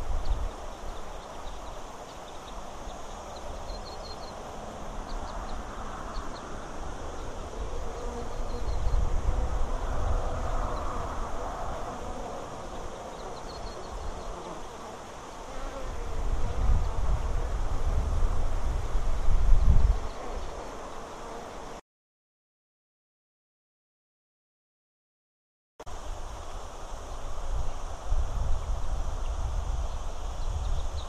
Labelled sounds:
Red Crossbill (Loxia curvirostra)